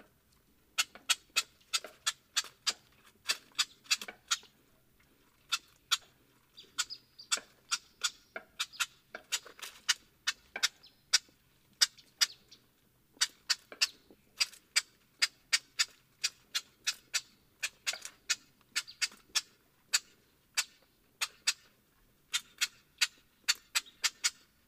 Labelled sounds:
Marsh Wren (Cistothorus palustris)
- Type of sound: call